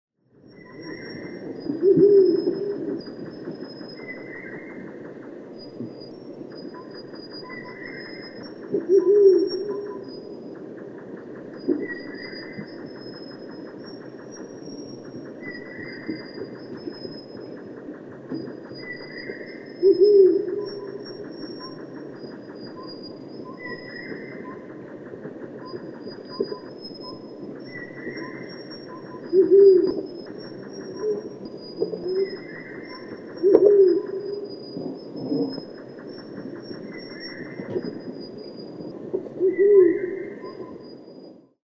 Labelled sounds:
Brown Wood Owl (Strix leptogrammica)
- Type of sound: song
- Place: Eagle Nest, Lama camp area, Arrunachal Pradesh, India
- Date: 2018-03-30 05:15